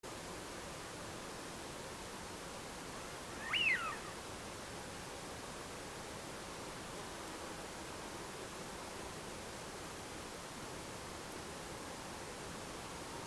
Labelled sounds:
Eurasian Wigeon (Mareca penelope)
- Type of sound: song
- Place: Momskiy Natsional'nyy Ulus, Sakha Republic, Russian Federation
- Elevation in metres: 500
- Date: 2021-06-12 16:00